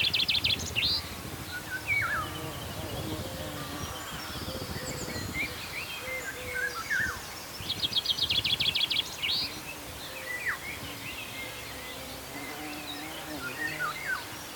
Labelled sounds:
Eurasian Golden Oriole (Oriolus oriolus)
- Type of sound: song